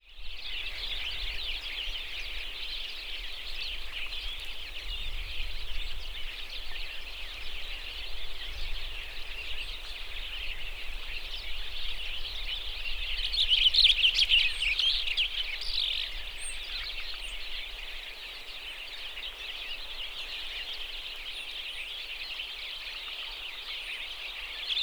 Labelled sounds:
Cassin's Finch (Haemorhous cassinii)
- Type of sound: song, subsong
- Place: Bryce Canyon City, Garfield County, Utah, United States
- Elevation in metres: 2400
- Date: 2024-04-15 08:24